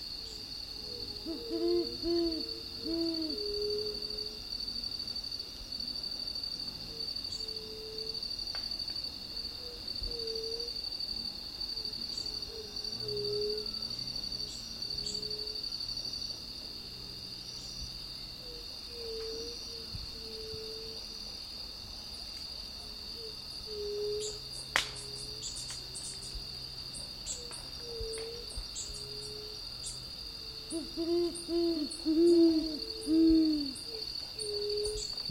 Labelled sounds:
Great Horned Owl (Bubo virginianus)
- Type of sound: duet